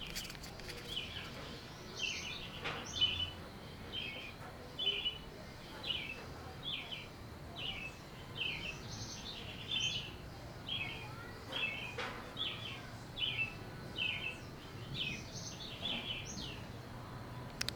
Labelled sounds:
Black-billed Thrush (Turdus ignobilis)
- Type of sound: song